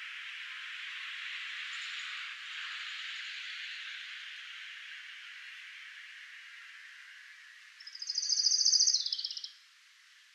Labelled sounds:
Orange-crowned Warbler (Leiothlypis celata)
- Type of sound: song